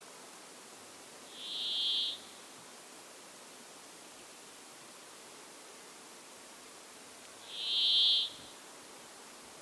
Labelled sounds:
Brambling (Fringilla montifringilla)
- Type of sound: song
- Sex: male
- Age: adult
- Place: Berg Municipality, Jämtlands län, Sweden
- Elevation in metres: 800
- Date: 2023-06-23
- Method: in the hand
- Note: Hábitat de bosque de coníferas relativamente denso cruzado por un río caudaloso